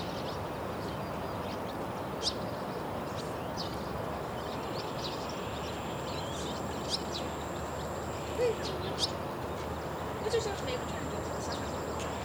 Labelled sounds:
Barn Swallow (Hirundo rustica)